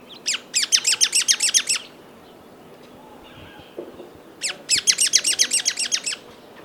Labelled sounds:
Stripe-headed Sparrow (Peucaea ruficauda)
- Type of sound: song
- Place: Tepoztlán, Tepoztlán, Morelos, Mexico
- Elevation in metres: 1900
- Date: 2014-02-14 08:00
- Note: Singing about 3 meters off ground in dense shrubs